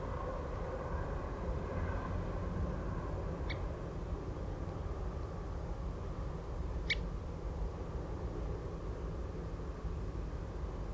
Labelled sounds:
Kentish Plover (Charadrius alexandrinus)
- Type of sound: nocturnal flight call
- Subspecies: alexandrinus
- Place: Devesa de L'Albufera, Valencia, Spain
- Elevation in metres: 0
- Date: 2023-06-23 05:30